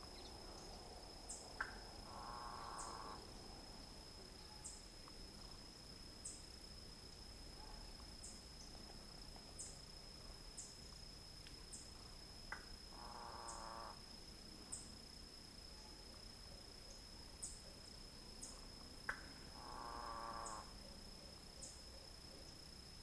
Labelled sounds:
Great Lizard Cuckoo (Coccyzus merlini)
- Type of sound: call
- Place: W side of Palpite, N of Playa Larga, Zapata, Cuba
- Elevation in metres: 3
- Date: 2010-12-07 08:40